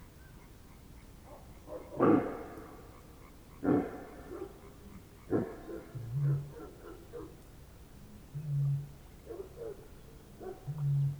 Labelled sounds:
Eurasian Bittern (Botaurus stellaris)
- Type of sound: song